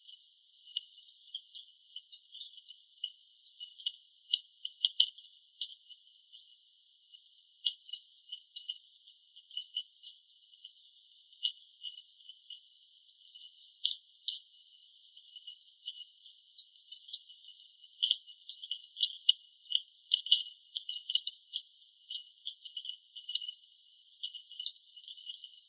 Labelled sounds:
Goldcrest (Regulus regulus)
- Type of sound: call